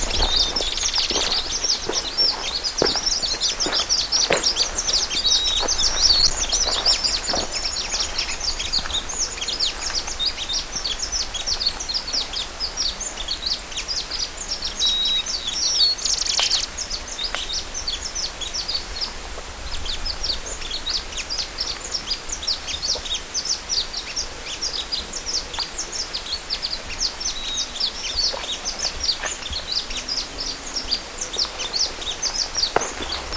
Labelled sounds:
Spectacled Whitestart (Myioborus melanocephalus)
- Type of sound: song
- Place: Calla Calla to Leymebamba, Amazonas, Peru
- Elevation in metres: 2700
- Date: 2014-05-17 06:30